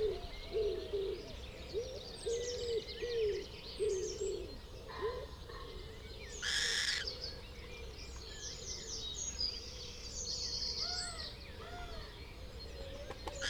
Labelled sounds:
Little Owl (Athene noctua)
- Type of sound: call